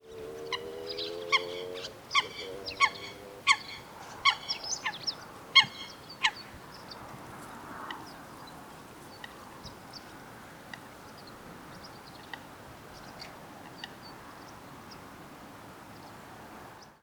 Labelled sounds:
Eurasian Coot (Fulica atra)
- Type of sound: call
- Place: Altura, Castro Marim, Faro, Portugal
- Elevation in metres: 30
- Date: 2019-11-13 16:55